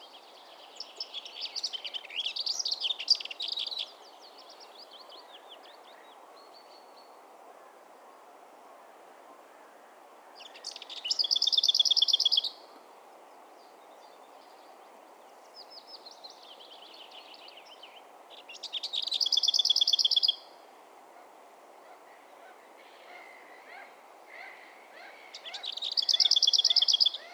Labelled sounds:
Lesser Whitethroat (Curruca curruca)
- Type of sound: song
- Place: Holmögadd, Västerbottens län, Sweden
- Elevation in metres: 0
- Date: 2018-05-19 05:00